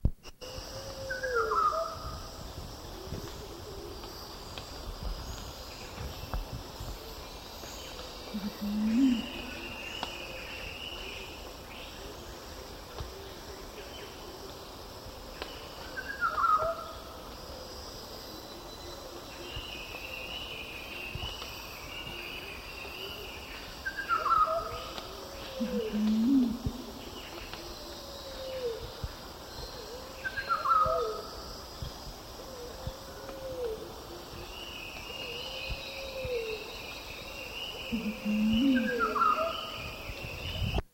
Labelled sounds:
Brown Oriole (Oriolus szalayi)
- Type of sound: song
- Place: Waropen Atas, Papua, Indonesia
- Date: 2007-05-04 08:09